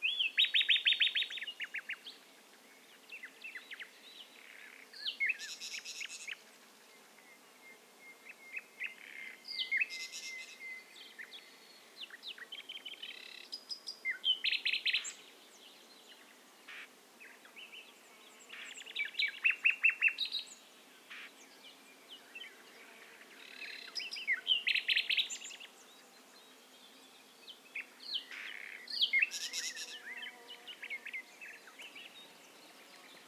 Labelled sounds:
Common Nightingale (Luscinia megarhynchos)
- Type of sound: song